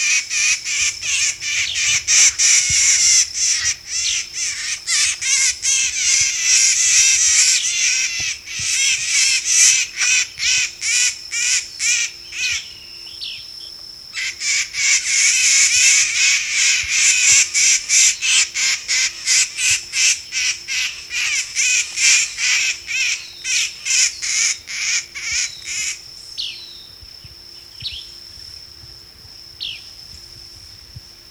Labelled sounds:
Fasciated Wren (Campylorhynchus fasciatus)